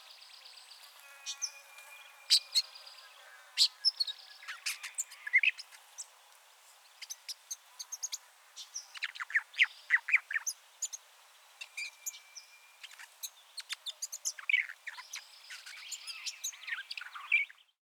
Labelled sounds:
Inland Thornbill (Acanthiza apicalis)